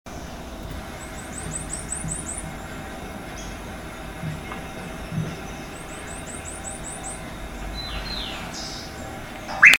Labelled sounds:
Fawn-breasted Tanager (Pipraeidea melanonota)
- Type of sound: song
- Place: San Bernardo (Cundinamarca), Colombia
- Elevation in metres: 2500
- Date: 2008-08-03